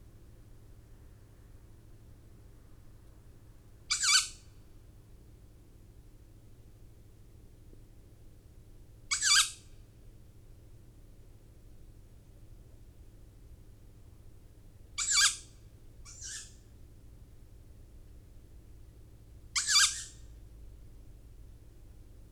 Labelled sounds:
Tawny Owl (Strix aluco)
- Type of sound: call
- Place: Ryedale District (near Helperthorpe), North Yorkshire, England, United Kingdom
- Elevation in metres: 80
- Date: 2012-07-20 23:03